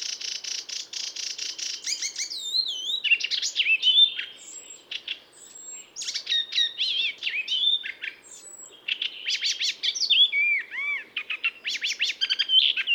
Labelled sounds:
Icterine Warbler (Hippolais icterina)
- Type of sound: song